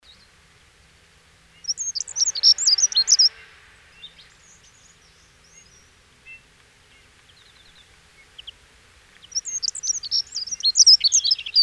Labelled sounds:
Dunnock (Prunella modularis)
- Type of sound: drumming, song
- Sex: male
- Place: Łomianki (near Łomianki Dolne), Warsaw West County, Masovian Voivodeship, Poland
- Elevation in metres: 80
- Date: 2013-04-11 14:00
- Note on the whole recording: Lonely male, just after return from migration